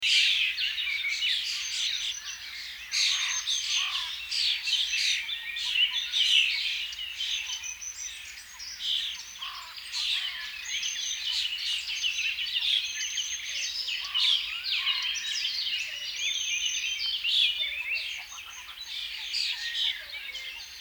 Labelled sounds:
Common Starling (Sturnus vulgaris)
- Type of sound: call, corvus coronus, cuculus canorus, cyanistes caerulus, flight call, fulica a
- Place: Joyeux, Ain, Auvergne-Rhône-Alpes, France
- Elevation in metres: 280
- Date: 2017-05-05 07:00
- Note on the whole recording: Séquence filtrée afin d'atténuer les bruits de l'activité humaine. Dortoir d'étourneaux dans un grand chêne